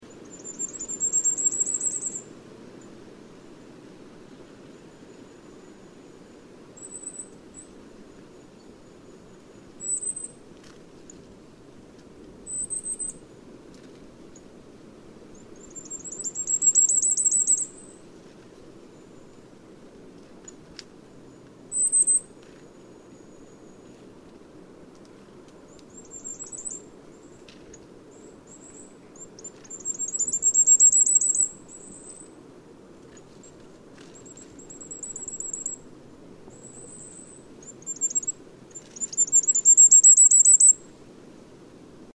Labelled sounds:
Common Firecrest (Regulus ignicapilla)
- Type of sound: song
- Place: Torrent del Migdia, P:N Montserrat, Catalunya, Spain
- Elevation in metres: 900
- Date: 2016-04-09 10:14